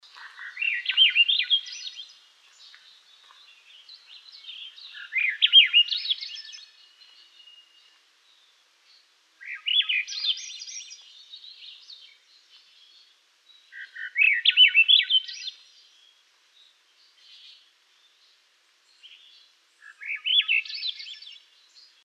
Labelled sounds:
Swainson's Thrush (Catharus ustulatus)
- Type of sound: song
- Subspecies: swainsoni
- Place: Cranberry Marsh, Valemount, Fraser-Fort George, British Columbia, Canada
- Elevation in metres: 800
- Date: 2014-06-27 08:03